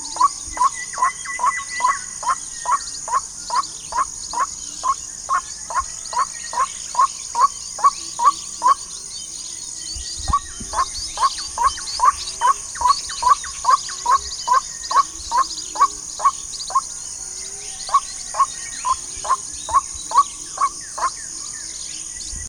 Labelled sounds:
White-breasted Waterhen (Amaurornis phoenicurus)
- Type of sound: song